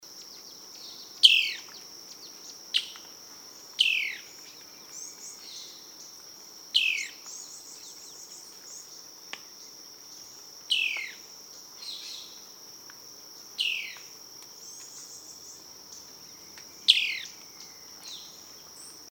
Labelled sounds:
Spot-backed Antshrike (Hypoedaleus guttatus)
- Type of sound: call
- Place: Caraguatatuba, SP. Rio Mococa, Brazil
- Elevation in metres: 10
- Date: 2002-03-11 07:38
- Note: Coastal white sand forest. After playback